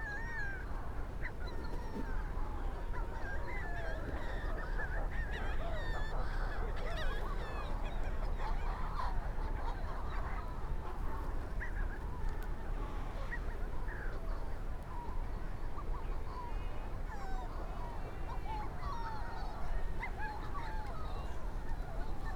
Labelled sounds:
Manx Shearwater (Puffinus puffinus)